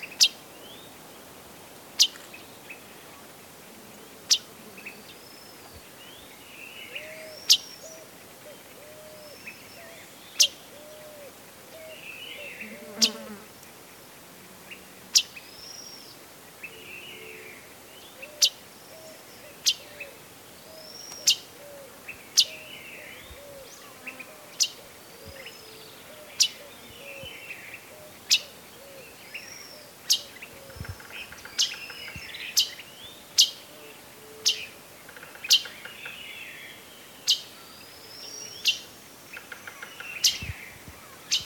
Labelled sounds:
Red Tanager (Piranga flava)
- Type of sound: call